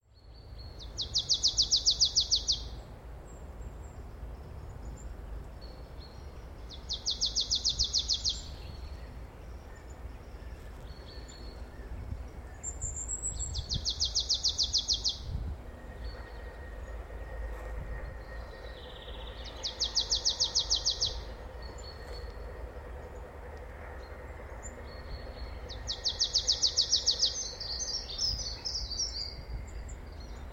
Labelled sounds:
Marsh Tit (Poecile palustris)
- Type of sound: song
- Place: Berlin, Berlin, Germany
- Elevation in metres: 70
- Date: 2011-04-15 00:00